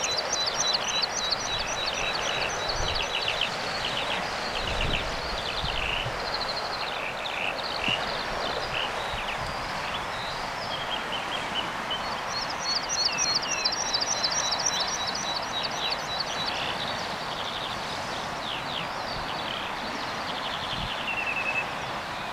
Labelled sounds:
Meadow Pipit (Anthus pratensis)
- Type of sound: song